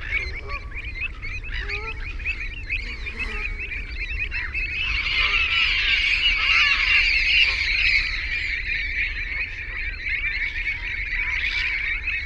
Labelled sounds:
Black-headed Gull (Chroicocephalus ridibundus)
- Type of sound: call